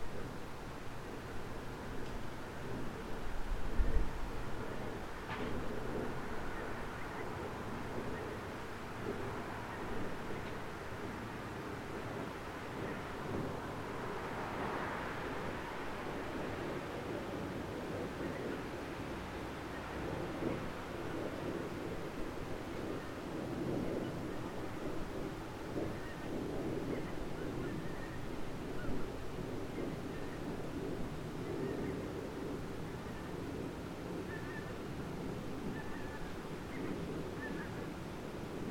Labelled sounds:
Greater White-fronted Goose (Anser albifrons)
- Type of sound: nocturnal flight call